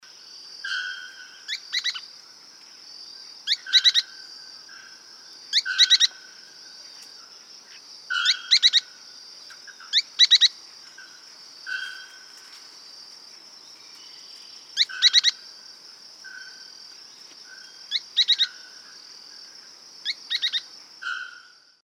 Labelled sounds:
Spix's Spinetail (Synallaxis spixi)
- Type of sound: song
- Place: Brazil Itanhaem. Chacaras Bopiranga, Brazil
- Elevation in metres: 10
- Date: 2001-10-03 07:24